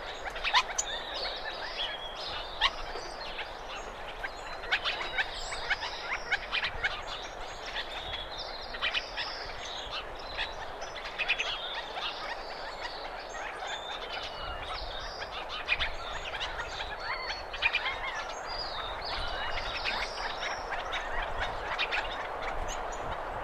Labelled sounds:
Gambel's Quail (Callipepla gambelii)